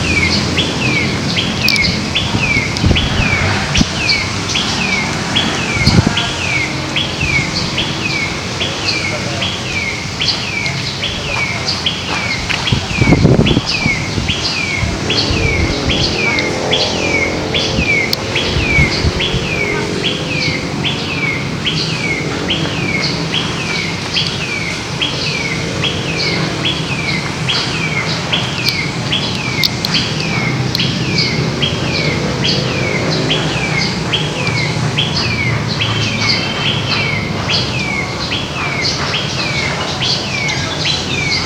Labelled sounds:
Philippine Tailorbird (Orthotomus castaneiceps)
- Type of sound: song